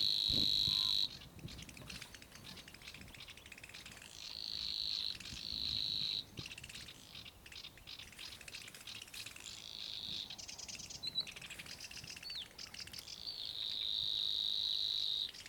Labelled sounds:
Savi's Warbler (Locustella luscinioides)
- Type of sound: song